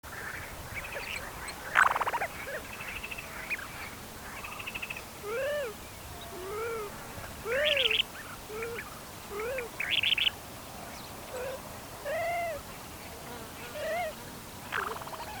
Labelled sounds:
Black-bellied Sandgrouse (Pterocles orientalis)
- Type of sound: call, flight call, song
- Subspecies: arenarius
- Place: Karaulbazar District, Bukhara Province, Uzbekistan
- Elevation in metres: 220
- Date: 2014-05-08 06:00